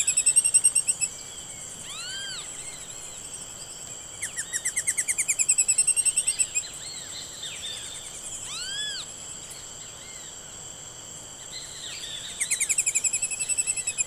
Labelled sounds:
Green-tailed Goldenthroat (Polytmus theresiae)
- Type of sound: song